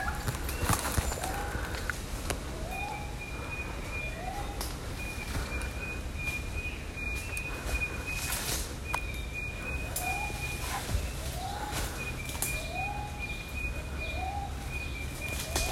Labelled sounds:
Grey-headed Robin (Heteromyias cinereifrons)
- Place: Mount Elliot, Townsville City, Queensland, Australia
- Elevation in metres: 1100
- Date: 2020-09-30 11:00
- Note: The characteristic common fluting Wet Tropics uplands call of the Grey-headed Robin was heard at perhaps 6 different locations along 1.3km of the plateau of Mt Elliot, 30km South of Townsville. Altitudes 1050-1220m. This is south of the usually described range of this species but this trackless mountaintop is very difficult to access and rarely visited. Last previous public record, Steve Williams, QLD Gov. Wildnet, 1990. Brown Cuckoo-Dove in the background